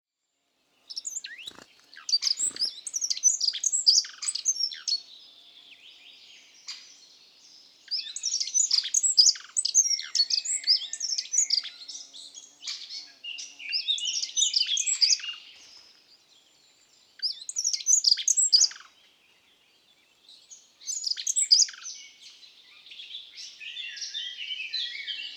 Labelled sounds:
Dunnock (Prunella modularis)
- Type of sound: song
- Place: Il'nytsya, Irshavs'kyi district, Zakarpattia Oblast, Ukraine
- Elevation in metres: 850
- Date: 2023-05-05 11:45
- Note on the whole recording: High-pass filtered. ls12 + esm stereo aom5024